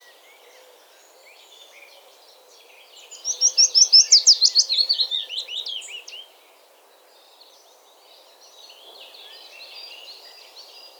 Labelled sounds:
Willow Warbler (Phylloscopus trochilus)
- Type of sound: song
- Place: Siebentischwald, Augsburg, Bavarian Swabia, Bavaria, Germany
- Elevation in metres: 500
- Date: 2014-04-16